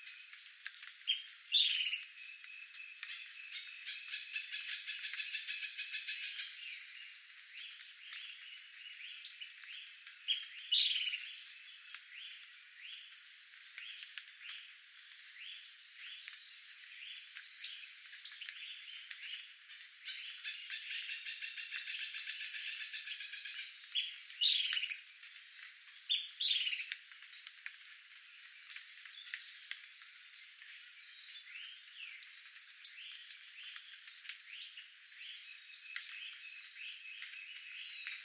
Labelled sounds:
Slaty-capped Flycatcher (Leptopogon superciliaris)
- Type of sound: call